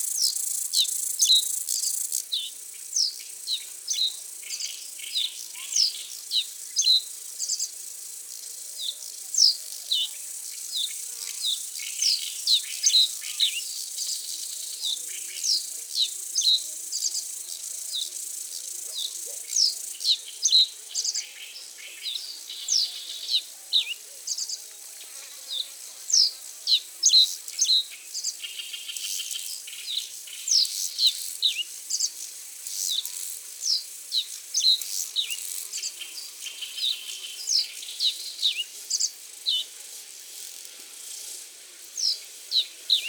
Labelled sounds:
Common Reed Bunting (Emberiza schoeniclus)
- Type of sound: song